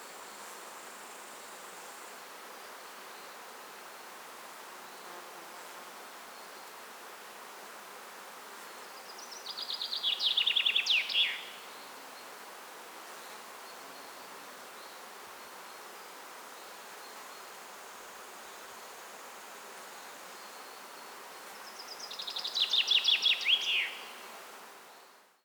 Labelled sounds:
Common Chaffinch (Fringilla coelebs)
- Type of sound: song